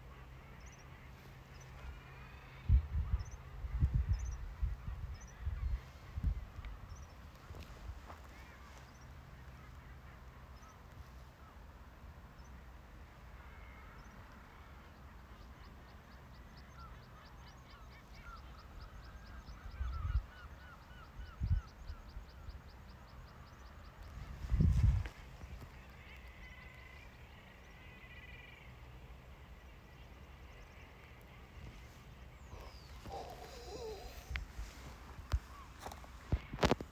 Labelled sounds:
European Serin (Serinus serinus)
- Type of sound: flight call